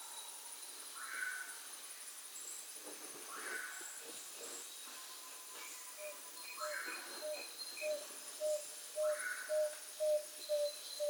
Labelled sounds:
Tawny-bellied Screech Owl (Megascops watsonii)
- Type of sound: song